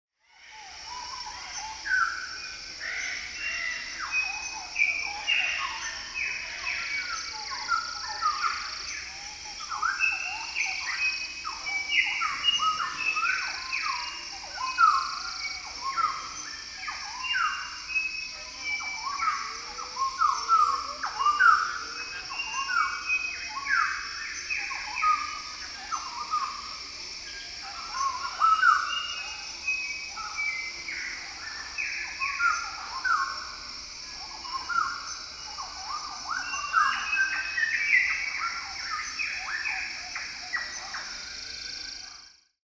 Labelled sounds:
Rusty Pitohui (Pseudorectes ferrugineus)
- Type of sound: song
- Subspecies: ferrugineus
- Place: near Malagufuk, Klasow Valley, Sorong, Papua Barat, Indonesia
- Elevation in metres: 100
- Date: 2019-08-21 06:30